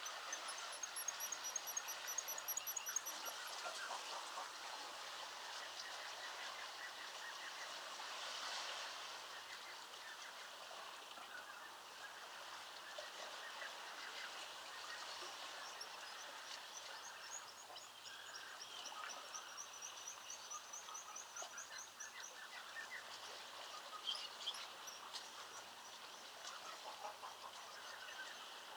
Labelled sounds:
Black Guillemot (Cepphus grylle)